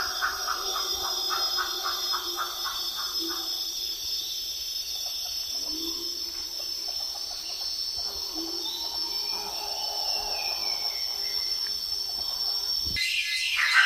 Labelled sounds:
Malayan Peacock-Pheasant (Polyplectron malacense)
- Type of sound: song